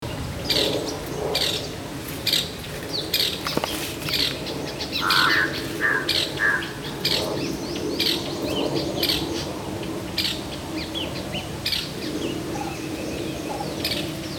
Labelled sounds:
Yellow-crowned Woodpecker (Leiopicus mahrattensis)
- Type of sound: call, song
- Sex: male
- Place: Yeoor hills, Thane, Maharashtra, India
- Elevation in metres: 80
- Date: 2014-02-23 16:29